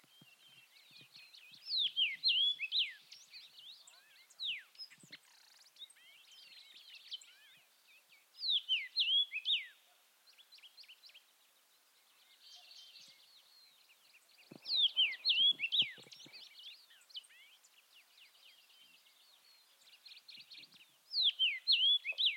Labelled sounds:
Common Rosefinch (Carpodacus erythrinus)
- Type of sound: song
- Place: Binder, Khentii, Mongolia
- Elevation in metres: 1200
- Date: 2016-06-11 21:30